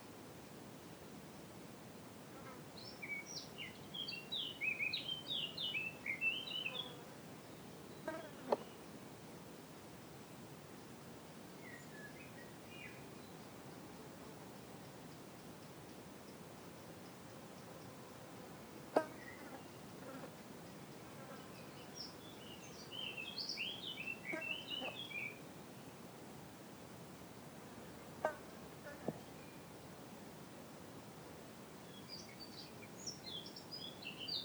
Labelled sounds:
Eurasian Blackcap (Sylvia atricapilla)